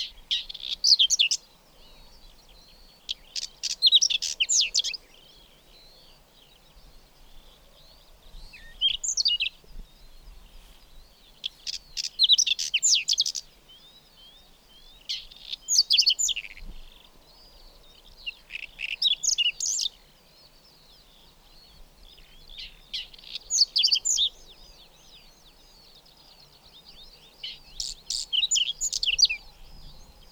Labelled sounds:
Whinchat (Saxicola rubetra)
- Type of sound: song